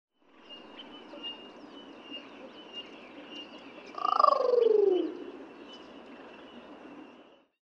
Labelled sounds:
Mourning Collared Dove (Streptopelia decipiens)
- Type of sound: call
- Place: Awash National Park, Ethiopia
- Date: 2015-12-05 7:00